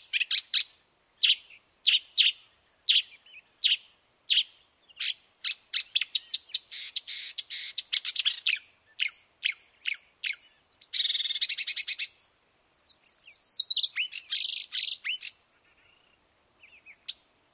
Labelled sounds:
Marsh Warbler (Acrocephalus palustris)